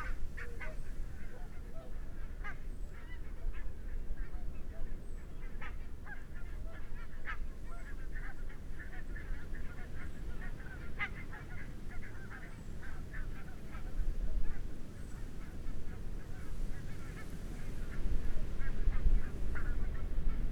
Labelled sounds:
Barnacle Goose (Branta leucopsis)